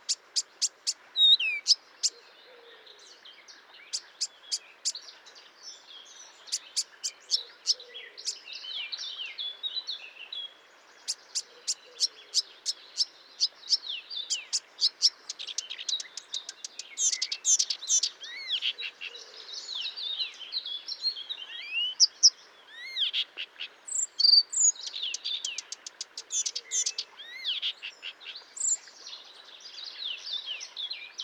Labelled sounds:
Blyth's Reed Warbler (Acrocephalus dumetorum)
- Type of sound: song